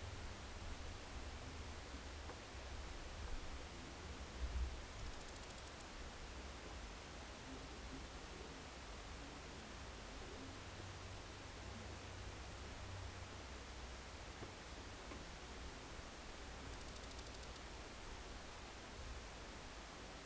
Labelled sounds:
Andros Bright Bush-cricket (Poecilimon klausgerhardi)
- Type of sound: calling song